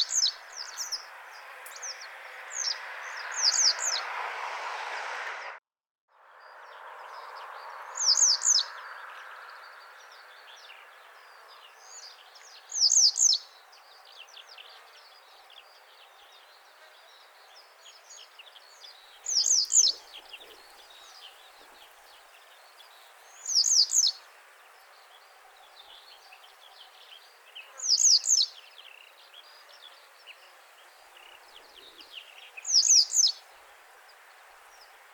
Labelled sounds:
Western Yellow Wagtail (Motacilla flava)
- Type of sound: song